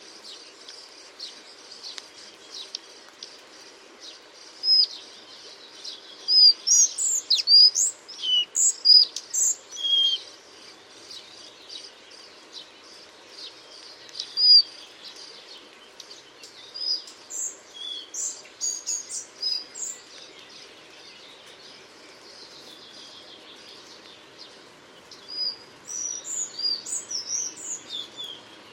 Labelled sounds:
Collared Flycatcher (Ficedula albicollis)
- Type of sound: song